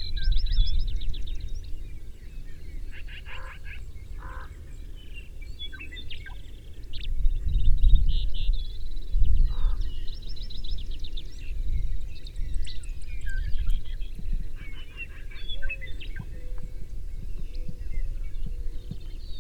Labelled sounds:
Brewer's Sparrow (Spizella breweri)